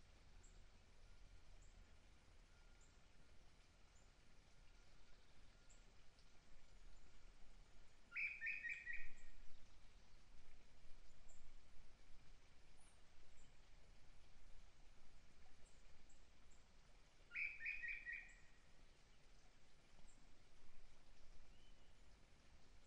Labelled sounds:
Brown Tinamou (Crypturellus obsoletus)
- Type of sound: song